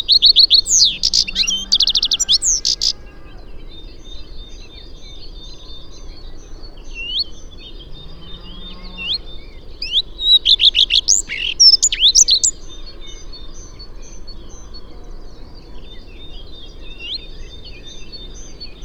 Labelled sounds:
Common Redstart (Phoenicurus phoenicurus)
- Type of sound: song